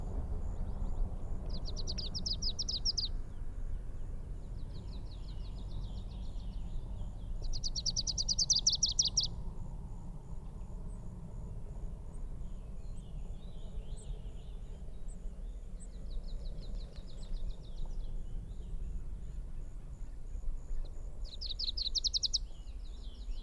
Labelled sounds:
Grace's Warbler (Setophaga graciae)
- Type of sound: song
- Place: Cayo; Mountain Pine Ridge Forest Reserve, Belize
- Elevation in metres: 420
- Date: 2016-05-10 06:00